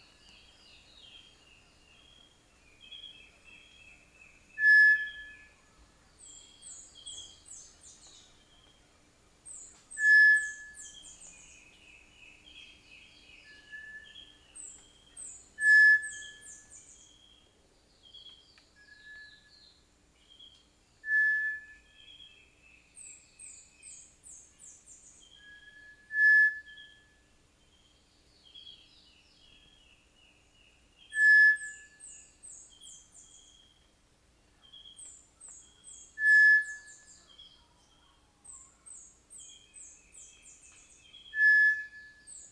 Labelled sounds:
Cinereous Tinamou (Crypturellus cinereus)
- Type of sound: song